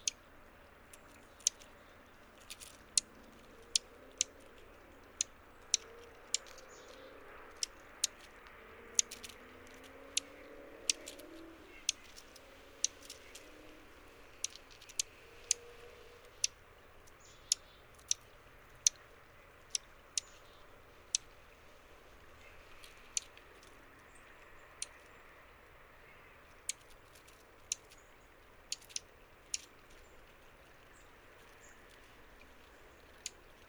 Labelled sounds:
Dark-eyed Junco (Junco hyemalis)
- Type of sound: call